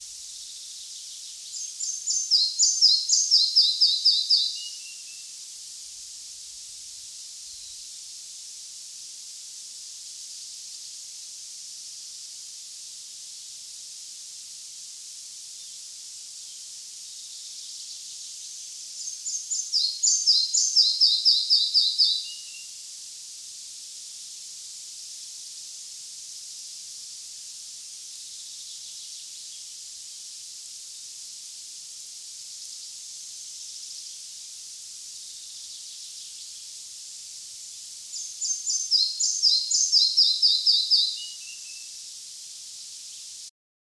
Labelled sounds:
Red-breasted Flycatcher (Ficedula parva)
- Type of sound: song
- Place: Velem, Kőszegi, Vas County, Hungary
- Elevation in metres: 550
- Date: 2015-06-04 13:00